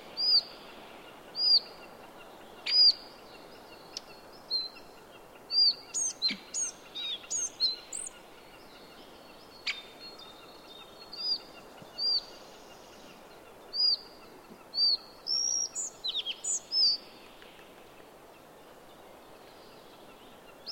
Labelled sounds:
Collared Flycatcher (Ficedula albicollis)